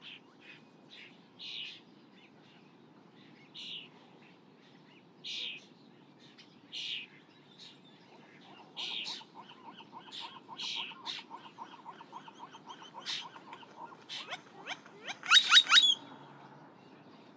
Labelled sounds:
Great-tailed Grackle (Quiscalus mexicanus)
- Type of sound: song